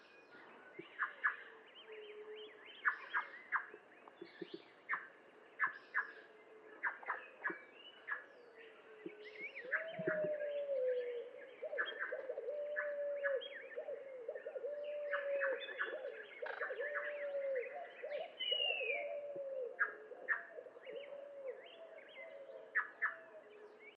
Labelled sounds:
Red-billed Pigeon (Patagioenas flavirostris)
- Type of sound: song